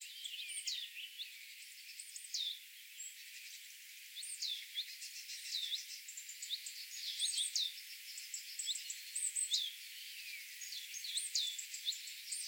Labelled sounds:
Marsh Tit (Poecile palustris)
- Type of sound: call
- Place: Neuburg-Schrobenhausen (near Neuburg), Oberbayern, Bayern, Germany
- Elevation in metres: 380
- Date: 2015-03-22 08:30
- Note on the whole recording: at rim of mixed forest in an 'snag-tree area'-- sound was trapped! ..."Vielen Dank an Maximilian R.!! -der meinen recorder Vorort Brachte" - 'probably long distance? - call'